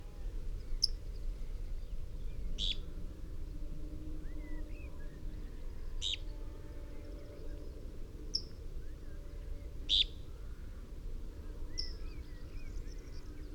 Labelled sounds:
Corn Bunting (Emberiza calandra)
- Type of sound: call
- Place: Ryedale District (near Helperthorpe), North Yorkshire, England, United Kingdom
- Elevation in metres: 80
- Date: 2008-07-20